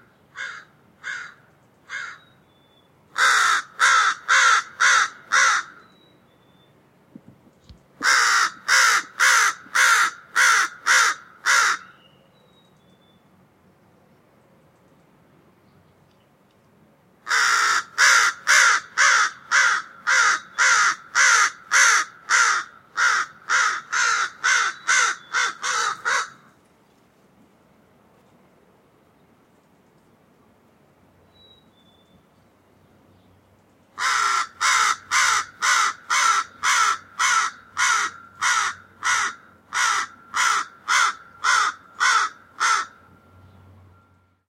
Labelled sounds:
American Crow (Corvus brachyrhynchos)
- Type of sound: call